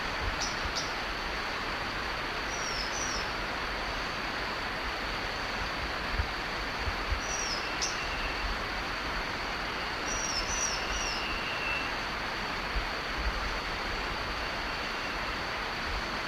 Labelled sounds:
Cinnamon-chested Flycatcher (Ficedula buruensis)
- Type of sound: call